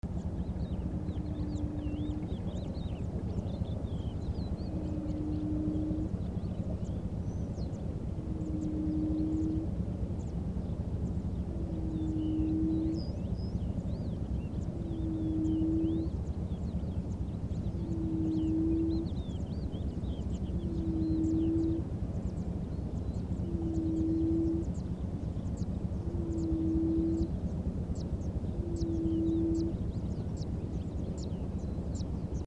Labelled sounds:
Common Buttonquail (Turnix sylvaticus)
- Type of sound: song
- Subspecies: sylvaticus
- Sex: female
- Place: sidi moussa-oualidia, el jadida, marruecos, Morocco
- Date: 2017-06-19
- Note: Sesión 5 de canto de una hembra. El ejemplar estaba muy activo cantando cada 2 o 3 minutos, algo poco usual, y lo hizo desde el amanecer hasta media mañana. El torillo andaluz tiene una interesante inversión en los papeles sexuales poco frecuente en las aves, ya que la hembra, que es más colorida y casi un tercio mayor que el macho, canta y defiende el territorio mientras que él es quien incuba y cuida de los polluelos